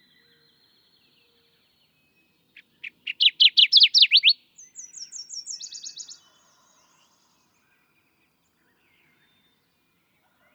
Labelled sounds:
Kirtland's Warbler (Setophaga kirtlandii)
- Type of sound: song